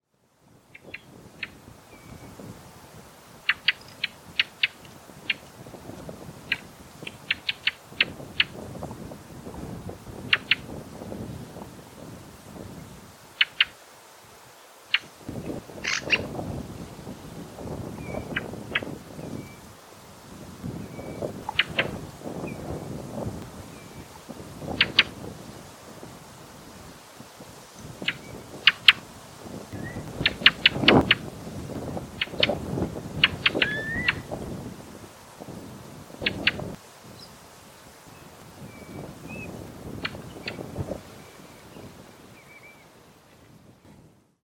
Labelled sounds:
Ring Ouzel (Turdus torquatus)
- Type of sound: aberrant, call
- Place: Kilnsea, East Riding of Yorkshire, England, United Kingdom
- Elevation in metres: 0
- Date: 2021-11-24 11:00
- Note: Partially leucistic - white face - long-staying individual [from 15th to 24th at least] in the Canal Zone, Little Hedge, YWT Centre bushes area